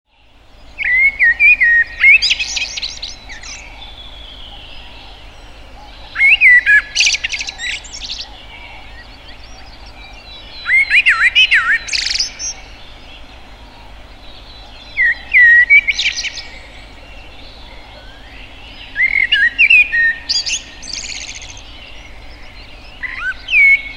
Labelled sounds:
Common Blackbird (Turdus merula)
- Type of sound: song
- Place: Kausa, Heinola, Finland
- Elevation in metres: 100
- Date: 1986-05-01